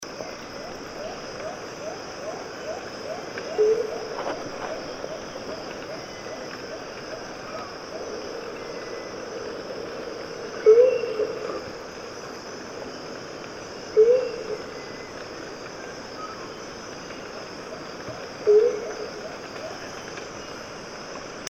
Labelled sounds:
Papuan Eagle (Harpyopsis novaeguineae)
- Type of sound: call
- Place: Varirata National Park, Central Province, Papua New Guinea
- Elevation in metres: 850
- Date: 2007-06-20 06:17